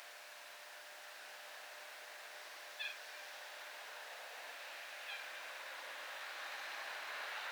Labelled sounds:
Eurasian Coot (Fulica atra)
- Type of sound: flight call, nocturnal flight call
- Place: Aljarafe (near Sanlúcar la Mayor), Sevilla, Andalucía, Spain
- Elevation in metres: 140
- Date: 2024-03-12 01:00
- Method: in the hand